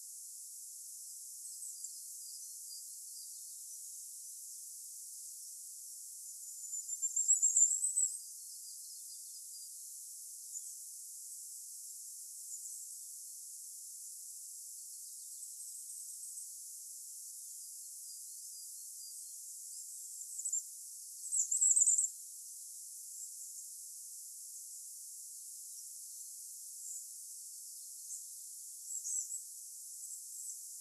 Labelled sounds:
Common Firecrest (Regulus ignicapilla)